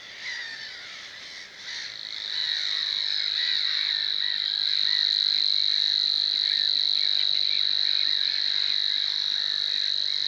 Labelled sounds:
Savi's Warbler (Locustella luscinioides)
- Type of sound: song